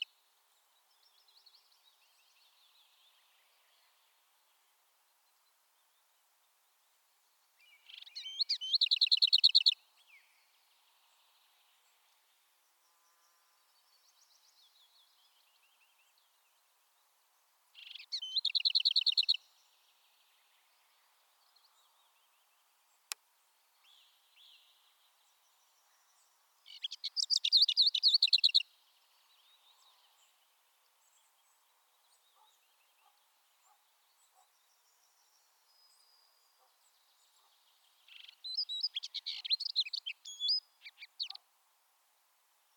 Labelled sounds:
Lesser Whitethroat (Curruca curruca)
- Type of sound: song